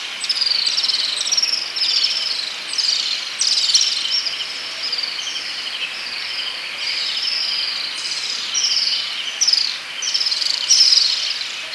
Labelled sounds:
Little Swift (Apus affinis)
- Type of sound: call, flight call
- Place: National Museums of Kenya, Nairobi, Kenya
- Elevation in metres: 1700
- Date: 2022-04-10 06:30